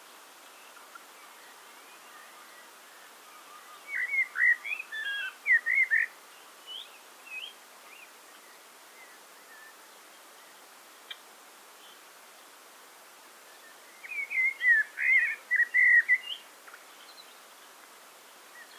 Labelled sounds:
Common Blackbird (Turdus merula)
- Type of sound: song